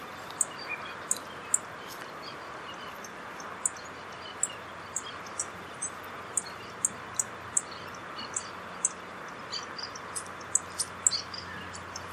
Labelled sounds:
Grassland Sparrow (Ammodramus humeralis)
- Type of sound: call
- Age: adult
- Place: Setor Samambaia, mata seca, perto da UFG-Agronomia, Goiânia-Goiás, Brazil
- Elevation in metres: 750
- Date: 2021-08-06 7:27